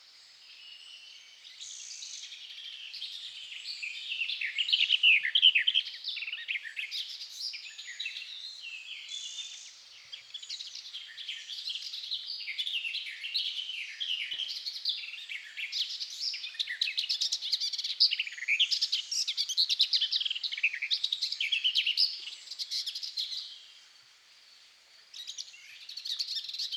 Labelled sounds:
Garden Warbler (Sylvia borin)
- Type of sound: aberrant, imitation, song, subsong
- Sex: male
- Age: adult
- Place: Arrondissement de Montbard (near Chassey), Côte-d'Or, Bourgogne-Franche-Comté, France
- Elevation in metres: 320
- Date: 2023-06-02 08:30
- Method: in the hand